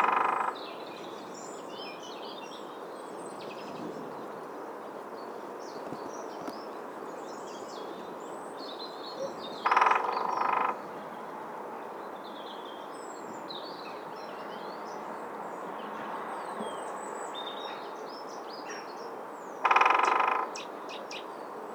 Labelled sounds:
Great Spotted Woodpecker (Dendrocopos major)
- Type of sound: drumming